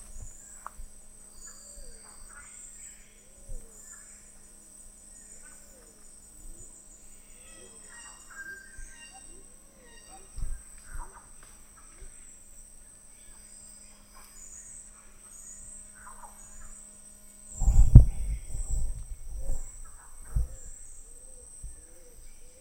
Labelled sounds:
Pale-billed Sicklebill (Drepanornis bruijnii)
- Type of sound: song